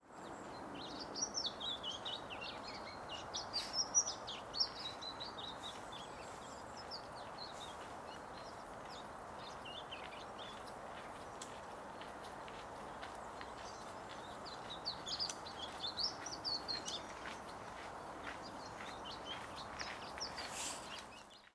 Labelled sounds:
Willow Warbler (Phylloscopus trochilus)
- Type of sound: song
- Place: Puotila, Helsinki, Uusimaa, Finland
- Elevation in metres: 0
- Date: 2017-09-29 09:00
- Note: Autumn song. High-pass filter